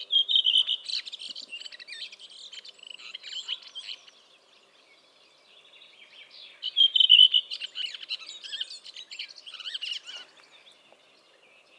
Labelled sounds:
Redwing (Turdus iliacus)
- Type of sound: song